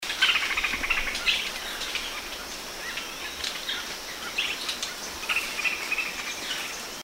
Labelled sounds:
Bay Woodpecker (Blythipicus pyrrhotis)
- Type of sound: call
- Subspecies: pyrrhotis
- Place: Namling, Bhutan
- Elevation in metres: 850
- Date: 2012-11-18 10:30
- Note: From next to the road in a grove of bamboo